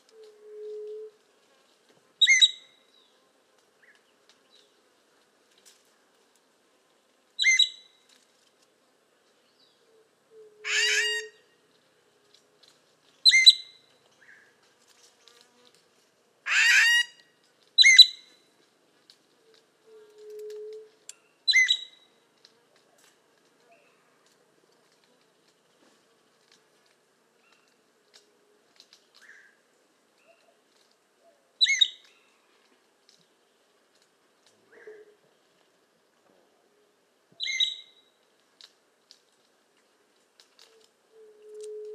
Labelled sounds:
Mexican Cacique (Cassiculus melanicterus)
- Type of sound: call